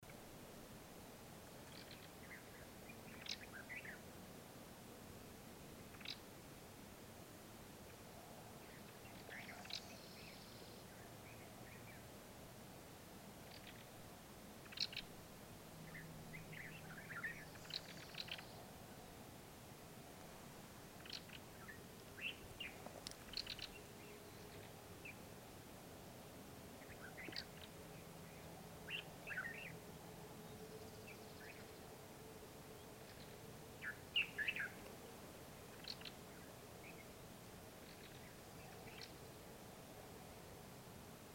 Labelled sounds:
Yemen Thrush (Turdus menachensis)
- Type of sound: call
- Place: Tanomah, Aseer Province, Saudi Arabia
- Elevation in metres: 2300
- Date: 2014-01-25 06:30